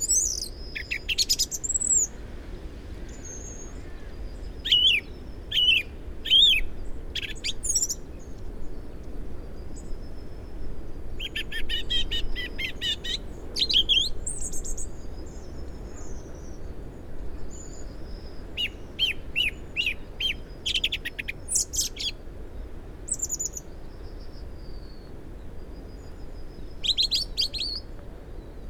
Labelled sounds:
Song Thrush (Turdus philomelos)
- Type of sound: song